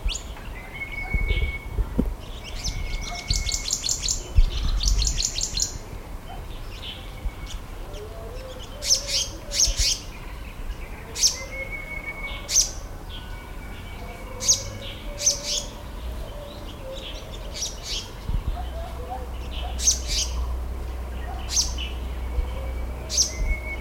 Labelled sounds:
Black-naped Monarch (Hypothymis azurea)